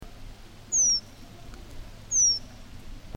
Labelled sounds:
Eurasian Penduline Tit (Remiz pendulinus)
- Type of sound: call
- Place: Cisówka, Podlaskie Voivodeship, Poland
- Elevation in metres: 140
- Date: 2012-08-01 14:00